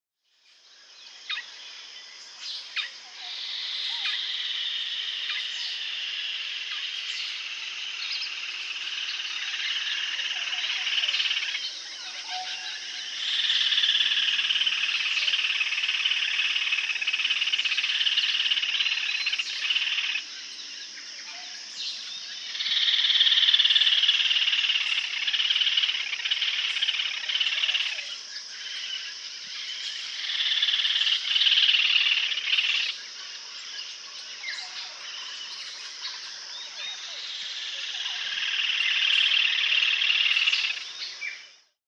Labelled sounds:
White-throated Crake (Laterallus albigularis)
- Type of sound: song
- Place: Two tanks road, Chiriqui Grande, Panama
- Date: 2015-03-05 07:00